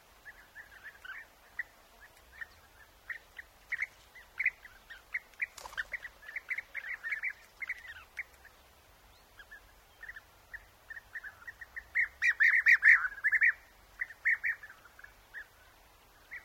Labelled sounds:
European Bee-eater (Merops apiaster)